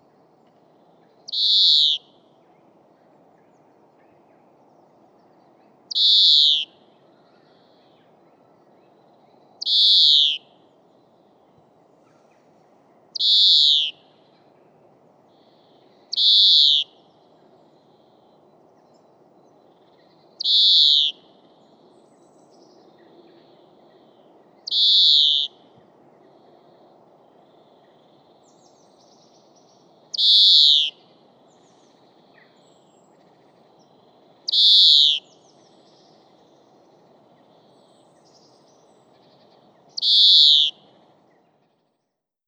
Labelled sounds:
European Greenfinch (Chloris chloris)
- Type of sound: song